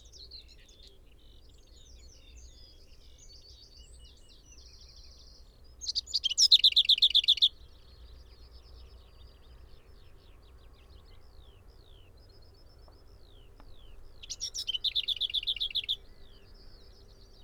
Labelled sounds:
Lesser Whitethroat (Curruca curruca)